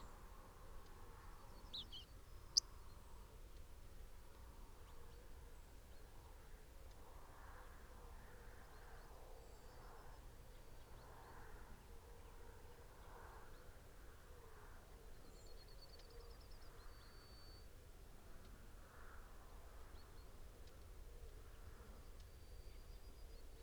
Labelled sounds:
Corn Bunting (Emberiza calandra)
- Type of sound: call
- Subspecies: calandra
- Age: adult
- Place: Ryedale District, (near West Lutton), North Yorkshire, England, United Kingdom
- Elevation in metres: 90
- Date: 2021-08-02 06:54